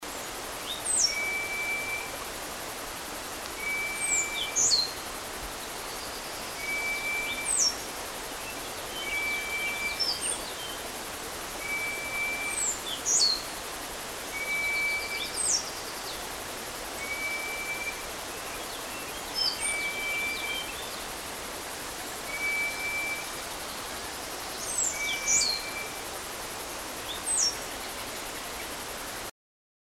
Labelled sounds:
Bicolored Antpitta (Grallaria rufocinerea)
- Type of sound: song
- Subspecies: rufocinerea
- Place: Finca La Selva (Quebrada San Jose), sobre Toche, Cajamarca, Tolima, Colombia
- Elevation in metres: 2742
- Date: 1998-08-18 06:28
- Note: Cut 2 of 3 from one recording